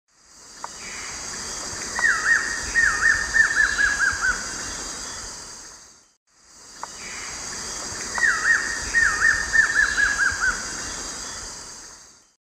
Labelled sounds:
Buff-throated Woodcreeper (Xiphorhynchus guttatus)
- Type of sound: call
- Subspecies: guttatoides
- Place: Orellana: Laguna Añangu ('Napo Wildlife Center'), s-bank Río Napo, Ecuador
- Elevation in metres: 235
- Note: Moore et al. 2013: Bird Sounds of Ecuador DVD At dawn. Looped once